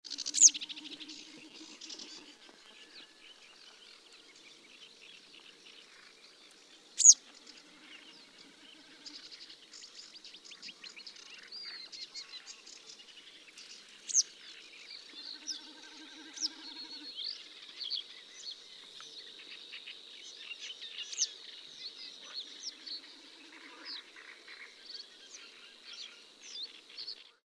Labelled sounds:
Citrine Wagtail (Motacilla citreola)
- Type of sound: call
- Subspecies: citreola
- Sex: male
- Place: Rivnens'ka oblast, Ukraine
- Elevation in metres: 180
- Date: 2019-04-28 18:00